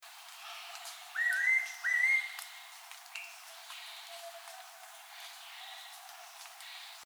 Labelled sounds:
Fairy Pitta (Pitta nympha)
- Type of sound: song
- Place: Daqing Valley, Hangzhou Shi, Zhejiang Sheng, China
- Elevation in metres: 110
- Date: 2013-05-18 07:00